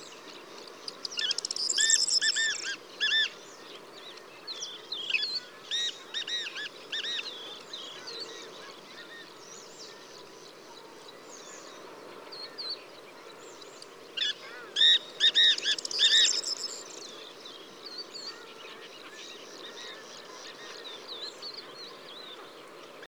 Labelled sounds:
Black Francolin (Francolinus francolinus)
- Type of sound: song